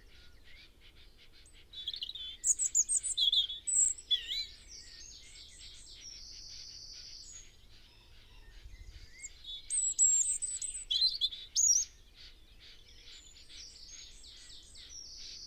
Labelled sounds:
European Robin (Erithacus rubecula)
- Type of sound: song